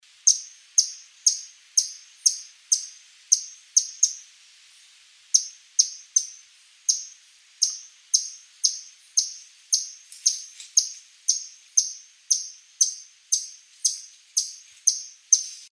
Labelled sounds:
Yellow-browed Tody-Flycatcher (Todirostrum chrysocrotaphum)
- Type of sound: song
- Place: Morro de Calzada, Peru
- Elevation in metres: 1000
- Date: 2011-01-04